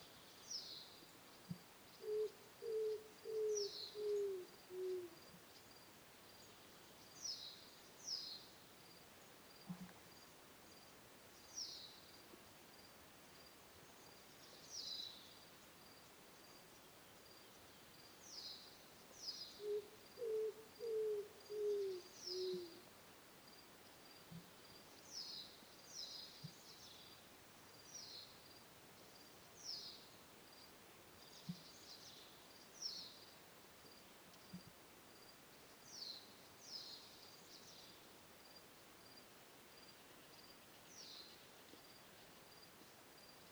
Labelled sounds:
Greater Roadrunner (Geococcyx californianus)
- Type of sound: song